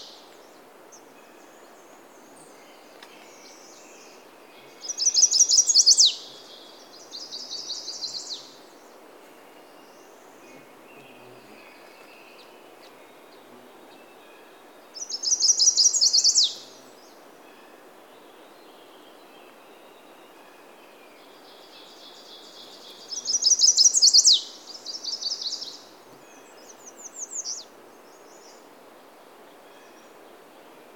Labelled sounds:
Chestnut-sided Warbler (Setophaga pensylvanica)
- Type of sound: song